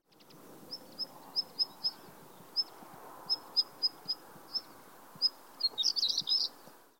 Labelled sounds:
European Stonechat (Saxicola rubicola)
- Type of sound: song
- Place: North Norfolk District (near Kelling), Norfolk, England, United Kingdom
- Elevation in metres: 70
- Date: 2017-04-20 09:00
- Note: A very short burst of a song flighting Stonechat. On Heathland, Recording unmodified apart from a little amplification